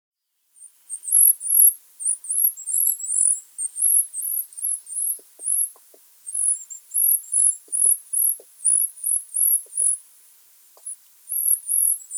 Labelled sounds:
Willow Tit (Poecile montanus)
- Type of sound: call
- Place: Ringsaker, Hedmark, Norway
- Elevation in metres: 350
- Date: 2018-03-29 14:55